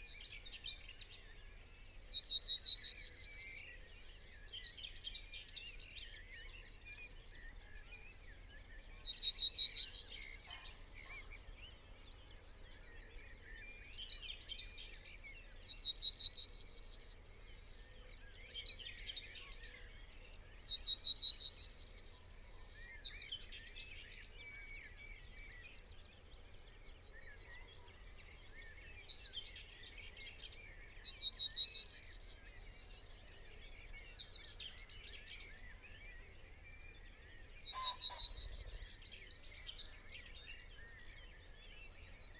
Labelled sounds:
Yellowhammer (Emberiza citrinella)
- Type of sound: song